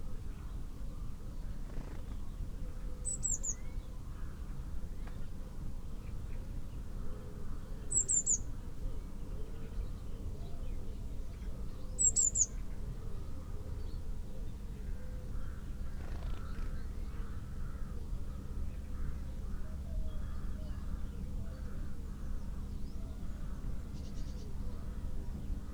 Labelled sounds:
Eurasian Blue Tit (Cyanistes caeruleus)
- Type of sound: call